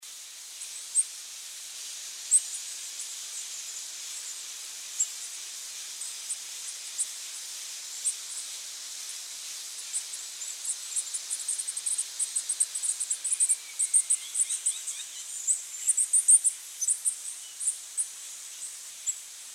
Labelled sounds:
Opal-rumped Tanager (Tangara velia)
- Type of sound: call, flight call
- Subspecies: cyanomelas
- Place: Fazenda Pedra Branca, Estação Ecológica de Murici, Murici, Alagoas, Brazil
- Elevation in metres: 420
- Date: 2018-03-03 11:15
- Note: DCB 745-14